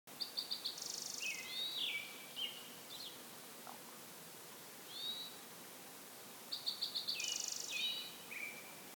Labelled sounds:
Spotted Towhee (Pipilo maculatus)
- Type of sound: song
- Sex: male
- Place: Rose Canyon Campground, Mount Lemmon, Arizona, United States
- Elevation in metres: 2100
- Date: 2013-06-04 07:15